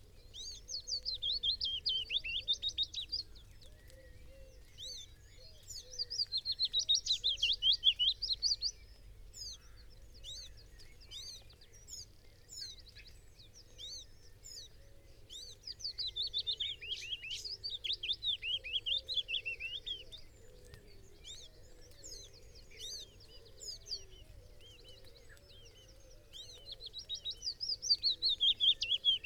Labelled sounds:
Willow Warbler (Phylloscopus trochilus)